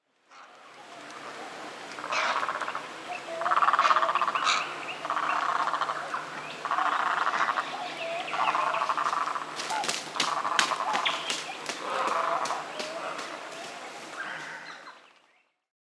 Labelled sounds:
Great Egret (Ardea alba)
- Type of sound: call
- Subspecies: modesta
- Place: Chong Swamp, Oyala-Thumutang NP, Queensland, Australia
- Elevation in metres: 70
- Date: 2018-08-31 08:00